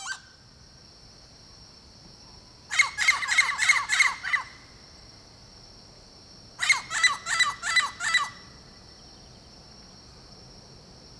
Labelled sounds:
Red-browed Amazon (Amazona rhodocorytha)
- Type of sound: song
- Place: Porciúncula, Rio de Janeiro, Brazil
- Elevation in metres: 260
- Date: 2013-06-27 14:30
- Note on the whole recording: Two individuals viewed feeding on a forest atlantic fragment. The especimes are always around this area